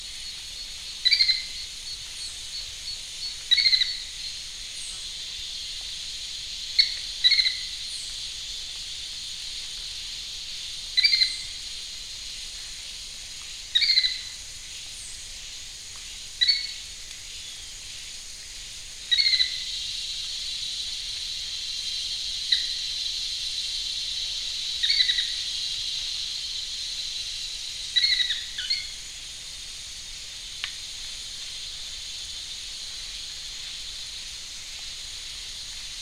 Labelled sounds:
White-bellied Tody-Tyrant (Hemitriccus griseipectus)
- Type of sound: song
- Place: Rio Cristalino Jungle Lodge, Mato Grosso, Brazil
- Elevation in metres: 200
- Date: 2005-07-26 11:00